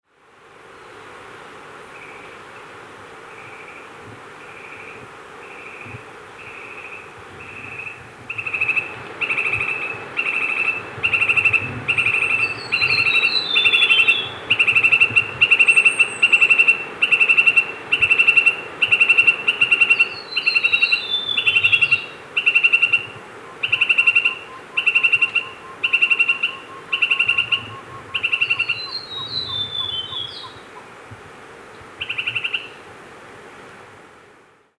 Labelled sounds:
White-crowned Tapaculo (Scytalopus atratus)
- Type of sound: song
- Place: Zamora-Chinchipe: Río Bombuscaro, Ecuador
- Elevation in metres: 1000
- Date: 1997-01-26